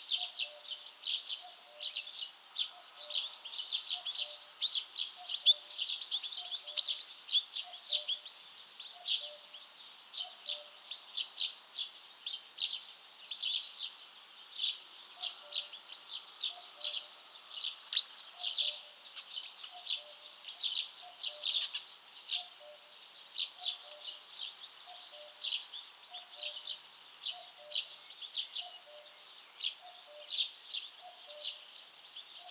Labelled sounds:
Eurasian Tree Sparrow (Passer montanus)